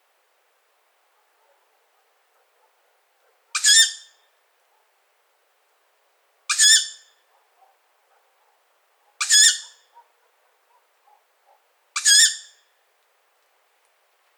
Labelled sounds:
Tawny Owl (Strix aluco)
- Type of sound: begging call